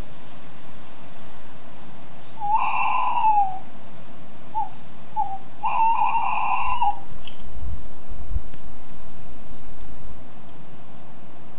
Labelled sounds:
Tawny Owl (Strix aluco)